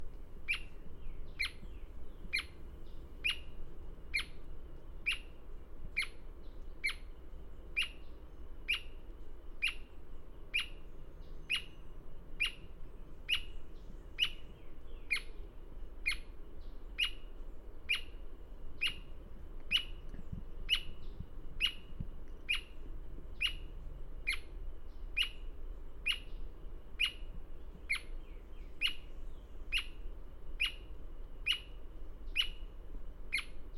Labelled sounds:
Brasilia Tapaculo (Scytalopus novacapitalis)
- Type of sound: song
- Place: Casca d'Anta, Parque Nacional da Serra da Canastra, Minas Gerais, Brazil
- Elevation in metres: 850
- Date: 2018-07-05 07:30